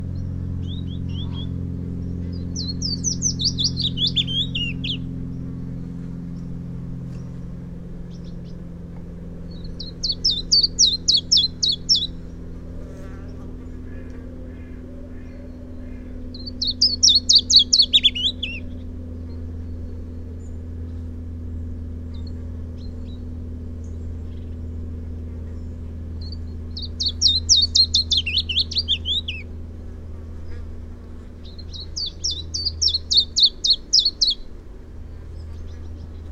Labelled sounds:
Willow Warbler (Phylloscopus trochilus)
- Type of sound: aberrant, song
- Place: Ireland (near Mallow), Cork, County Cork, Ireland
- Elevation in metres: 60
- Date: 2021-06-18 13:00